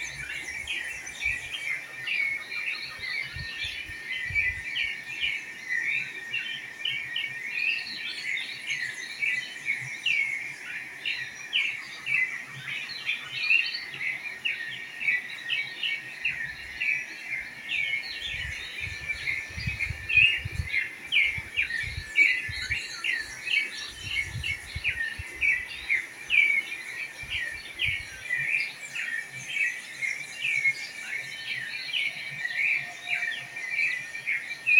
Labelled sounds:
Clay-colored Thrush (Turdus grayi)
- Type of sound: song